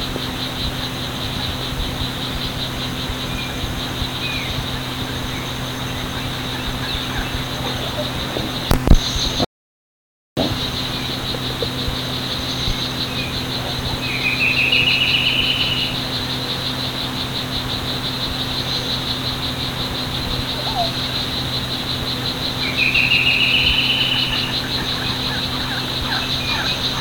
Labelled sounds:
Dusky Antbird (Cercomacroides tyrannina)
- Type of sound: song